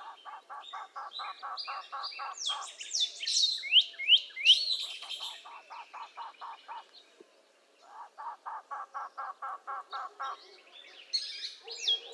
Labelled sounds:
Elegant Trogon (Trogon elegans)